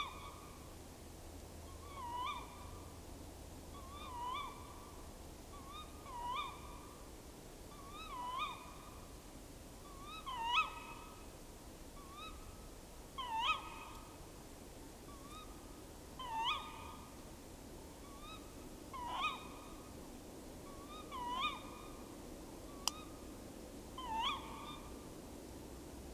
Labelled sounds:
Tawny Owl (Strix aluco)